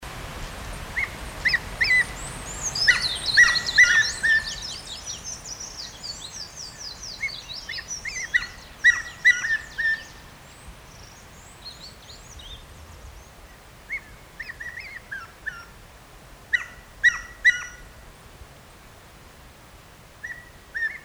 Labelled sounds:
Tawny Antpitta (Grallaria quitensis)
- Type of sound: song
- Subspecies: quitensis
- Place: Finca Indostan, sobre Vereda La Cascada, Anzoategui, Tolima, Colombia
- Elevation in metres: 3500
- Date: 1999-08-12 07:00